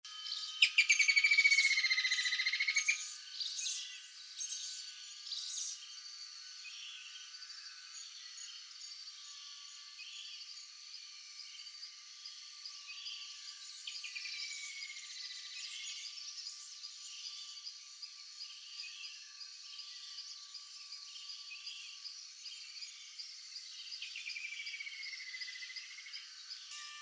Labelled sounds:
Straight-billed Woodcreeper (Dendroplex picus)
- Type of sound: dawn song
- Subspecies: peruvianus
- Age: adult
- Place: Hamburgo, Riberalta, Beni, Bolivia
- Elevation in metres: 130
- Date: 2023-10-21 05:41
- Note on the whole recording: not seen; dawn song; interval shortened at 0:26